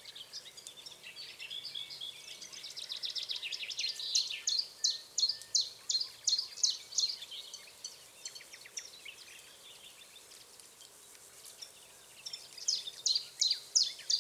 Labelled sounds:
Common Chiffchaff (Phylloscopus collybita)
- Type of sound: song